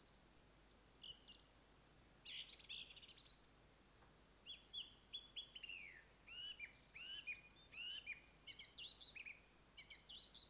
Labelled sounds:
Song Thrush (Turdus philomelos)
- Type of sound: song